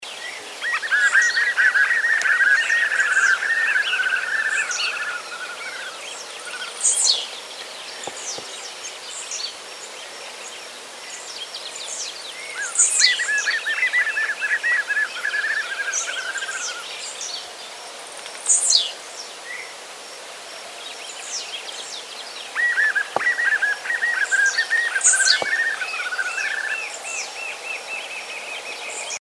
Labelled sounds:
White-eared Puffbird (Nystalus chacuru)
- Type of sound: duet, song
- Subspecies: chacuru
- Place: Chapada dos Guimarães, north of Cuiabá, MT, Brazil
- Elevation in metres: 720
- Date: 2006-02-12 07:30
- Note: Stunted cerrado on Agua Fria road